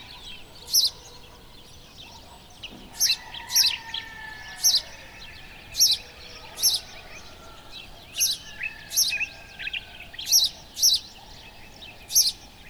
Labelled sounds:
Spanish Sparrow (Passer hispaniolensis)
- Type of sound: call